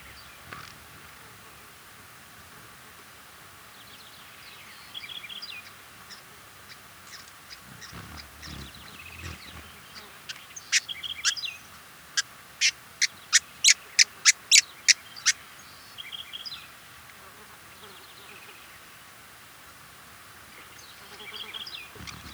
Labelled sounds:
Hooded Visorbearer (Augastes lumachella)